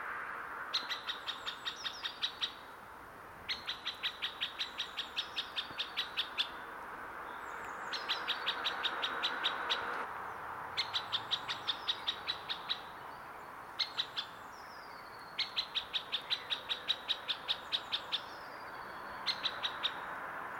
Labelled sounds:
Middle Spotted Woodpecker (Dendrocoptes medius)
- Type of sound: call
- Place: Park Zielona (near Dąbrowa Górnicza), Dąbrowa Górnicza, Śląskie, Poland
- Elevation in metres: 260
- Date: 2022-03-27 15:00